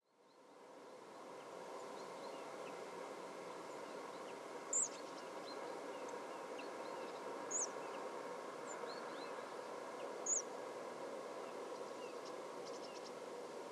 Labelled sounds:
Hawfinch (Coccothraustes coccothraustes)
- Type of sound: flight call
- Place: Landsort, Nynäshamn Municipality, Stockholms län, Sweden
- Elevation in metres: 10
- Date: 2022-11-01 08:30